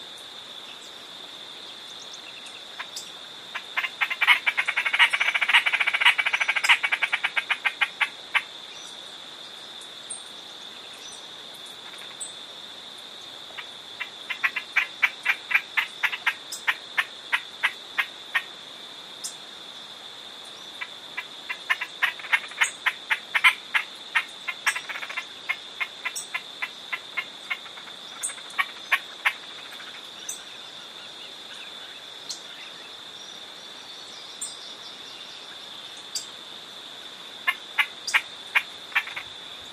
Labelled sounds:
Henna-capped Foliage-gleaner (Clibanornis rectirostris)
- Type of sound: song
- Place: Belo Vale, Minas Gerais, Brazil
- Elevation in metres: 800
- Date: 2013-04-24 07:30